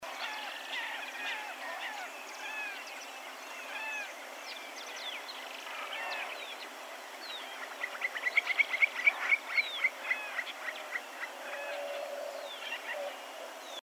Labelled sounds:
Spot-winged Falconet (Spiziapteryx circumcincta)
- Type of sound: song
- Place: Reserva Pedro Luro, Toay, La Pampa, Argentina
- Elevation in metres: 120
- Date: 2011-11-13 19:20
- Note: Very far, before the Colaptes